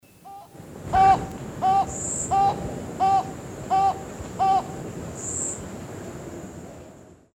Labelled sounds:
Toucan Barbet (Semnornis ramphastinus)
- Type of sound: song
- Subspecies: ramphastinus
- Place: Pichincha: Tandayapa ridge 3 km SSW Tandayapa, Ecuador
- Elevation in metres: 2200
- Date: 1996-05-05